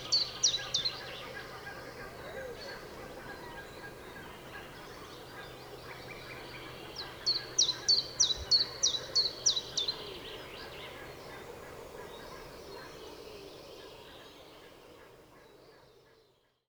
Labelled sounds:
Common Chiffchaff (Phylloscopus collybita)
- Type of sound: song